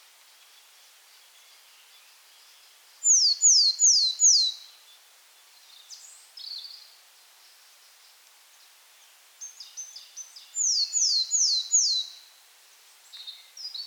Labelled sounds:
Willow Tit (Poecile montanus)
- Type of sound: song
- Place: Overijse, Vlaams-Brabant, Vlaanderen, Belgium
- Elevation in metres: 50
- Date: 2021-03-01 12:30